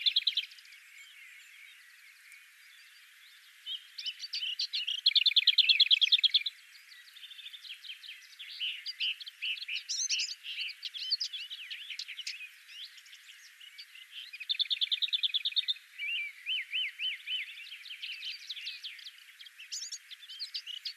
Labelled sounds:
Lesser Whitethroat (Curruca curruca)
- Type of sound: song